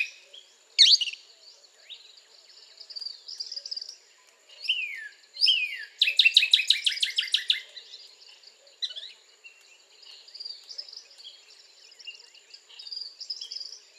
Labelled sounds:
Northern Cardinal (Cardinalis cardinalis)
- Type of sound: song